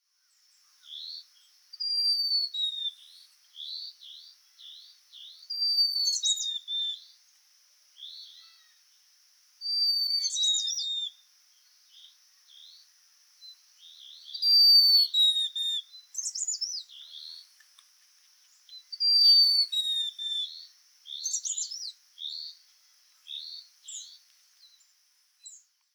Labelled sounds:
Streaked Laughingthrush (Trochalopteron lineatum)
- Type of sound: call, song
- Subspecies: setafer
- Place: Nagarkot (north), Kavrepalanchok District, Bagmati Province, Nepal
- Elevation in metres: 1950
- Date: 2023-10-09 16:00